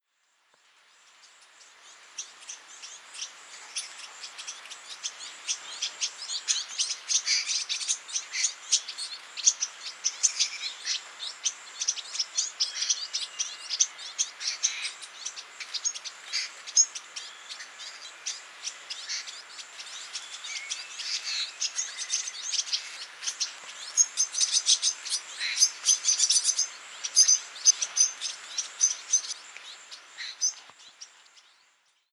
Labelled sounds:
Red-billed Firefinch (Lagonosticta senegala)
- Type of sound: begging call, song
- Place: Serrekunda, Kanifing Municipal Council, Banjul, Gambia
- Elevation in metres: 10
- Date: 2018-10-18 08:19